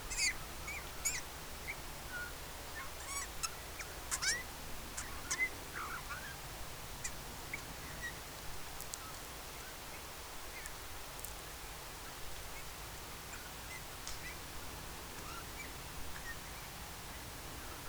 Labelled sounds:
Eurasian Bullfinch (Pyrrhula pyrrhula)